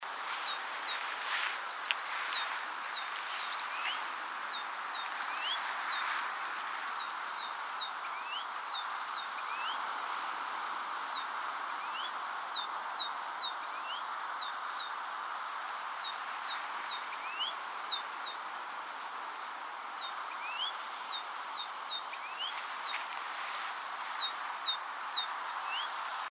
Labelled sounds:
European Greenfinch (Chloris chloris)
- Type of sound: song
- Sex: male
- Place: Tombs of Kings, Paphos, Cyprus
- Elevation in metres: 10
- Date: 2022-04-21 12:30
- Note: Motacilla flava feldegg in the background